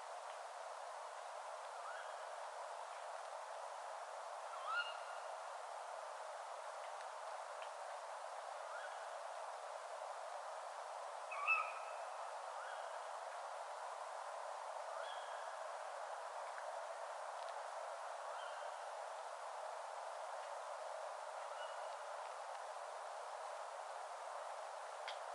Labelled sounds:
Tawny Owl (Strix aluco)
- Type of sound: call